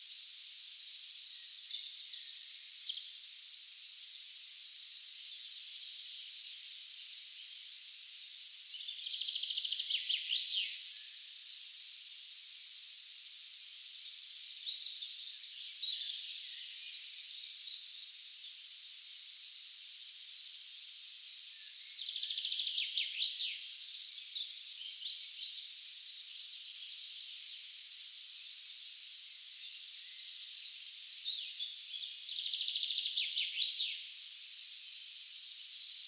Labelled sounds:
Goldcrest (Regulus regulus)
- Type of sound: song